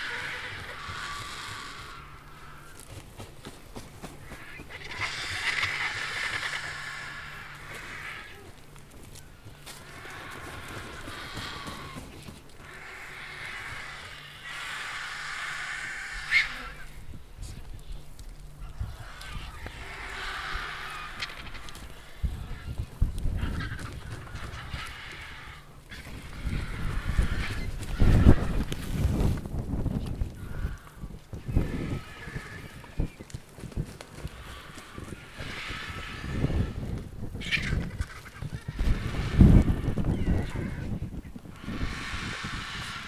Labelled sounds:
Griffon Vulture (Gyps fulvus)
- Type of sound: call